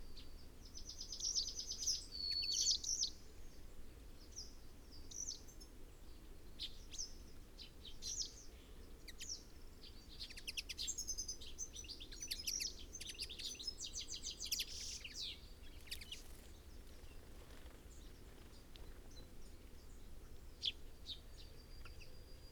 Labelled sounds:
Western Yellow Wagtail (Motacilla flava)
- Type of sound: call, flight call
- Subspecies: flavissima
- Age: adult
- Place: Ryedale District, (near Helperthorpe), North Yorkshire, England, United Kingdom
- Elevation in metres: 90
- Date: 2021-07-27 06:15